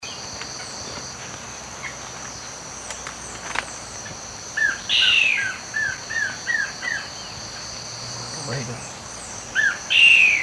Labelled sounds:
Riparian Antbird (Cercomacroides fuscicauda)
- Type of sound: song
- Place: Napo: Tena, Ecuador
- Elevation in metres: 500
- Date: 1996-08-28